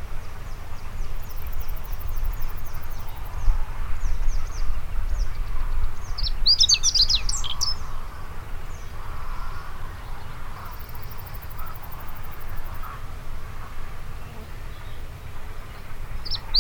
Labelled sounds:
Chestnut-eared Bunting (Emberiza fucata)
- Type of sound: song